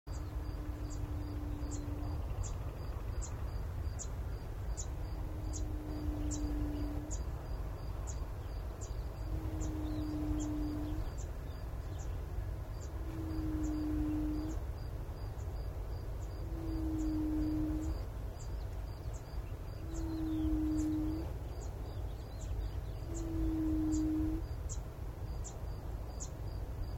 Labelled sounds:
Common Buttonquail (Turnix sylvaticus)
- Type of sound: song
- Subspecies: sylvaticus
- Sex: female
- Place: sidi moussa-oualidia, el jadida, marruecos, Morocco
- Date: 2017-06-23
- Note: Sesión 18 de canto de una hembra. En esta ocasión sólo conseguí grabar de cerca uno de los ejemplares y no los dos. Volví a repetir localidad en la parcela donde grabé el día 21 de junio pues se dio la peculiar circunstancia de que había dos hembras de torillo cantando a la vez pues sus territorios eran anexos. Coloqué dos grabadoras intentando que cada uno de los aparatos coincidieran cerca del cantadero de cada uno de los ejemplares. Por desgracia hay motores de gasolina cercanos que los lugareños utilizan para accionar bombas de agua con las que regar sus parcelas de cultivo, pero el audio tiene el suficiente interés ornitológico como para subirlo a la web aun con un fuerte filtraje el cual, por otra parte, no parece afectar al canto demasiado debido a su concreto rango de frecuencia sonora. El torillo andaluz tiene una interesante inversión en los papeles sexuales poco frecuente en las aves, ya que la hembra, que es más colorida y casi un tercio mayor que el macho, canta y defiende el territorio mientras que él es quien incuba y cuida de los polluelos